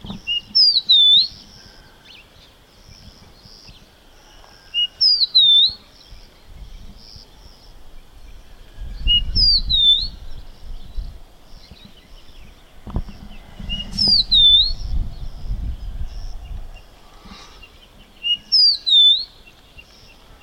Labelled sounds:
Rufous-naped Lark (Mirafra africana)
- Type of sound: call